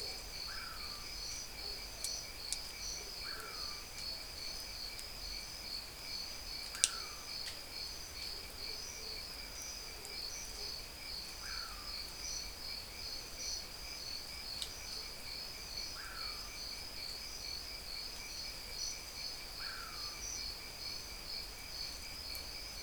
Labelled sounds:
Ocellated Poorwill (Nyctiphrynus ocellatus)
- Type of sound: song